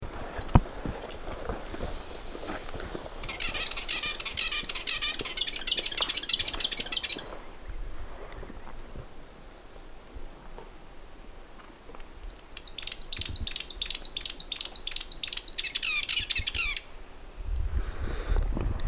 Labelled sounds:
Scarlet-bellied Mountain Tanager (Anisognathus igniventris)
- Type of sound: song
- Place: Reserva Yanacocha, Volcan Pichincha, Pichincha, Ecuador
- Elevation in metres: 3500
- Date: 2014-07-02 07:30